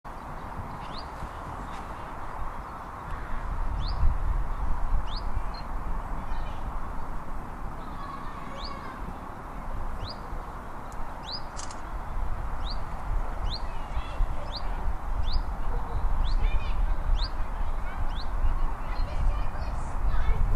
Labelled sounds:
Common Chiffchaff (Phylloscopus collybita)
- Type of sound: call
- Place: parque del alamillo, sevilla, andalucía, Spain
- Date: 2014-11-10